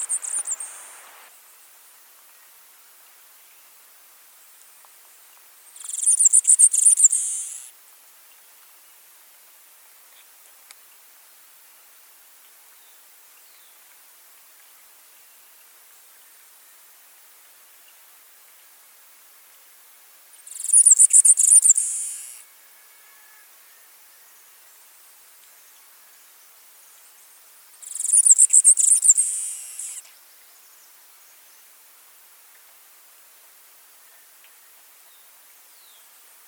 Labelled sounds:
Slaty Finch (Haplospiza rustica)
- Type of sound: song